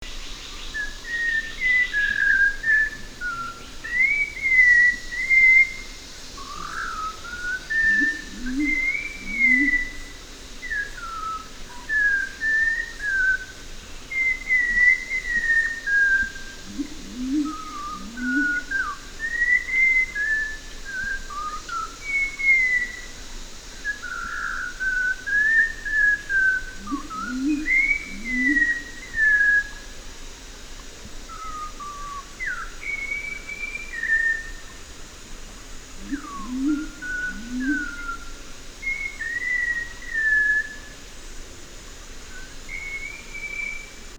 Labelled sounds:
Malabar Whistling Thrush (Myophonus horsfieldii)
- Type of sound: call
- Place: Tambdi Surla, Bhagwan Mahaveer Wildlife Sanctuary, Goa, India
- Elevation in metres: 190
- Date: 2009-05-05 09:10